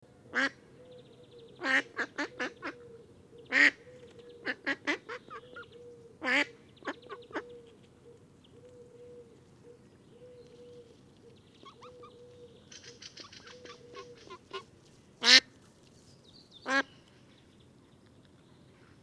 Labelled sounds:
Mallard (Anas platyrhynchos)
- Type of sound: call
- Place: Hjo, Västergötland, Sweden
- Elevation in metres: 110
- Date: 2012-06-05 03:58
- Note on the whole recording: Call from female